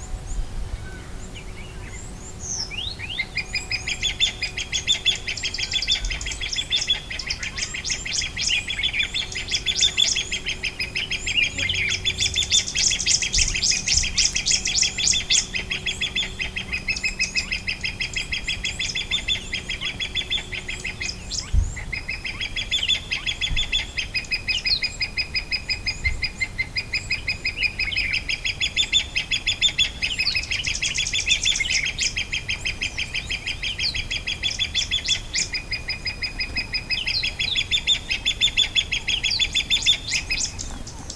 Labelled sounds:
Crowned Hornbill (Lophoceros alboterminatus)
- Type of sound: song